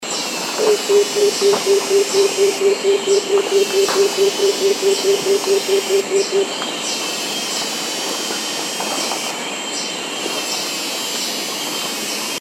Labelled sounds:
White-mantled Barbet (Capito hypoleucus)
- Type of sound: song
- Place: RNA El Paujil, Serrania de las Quinchas, Santander, Colombia
- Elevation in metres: 370
- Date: 2007-02-02 10:00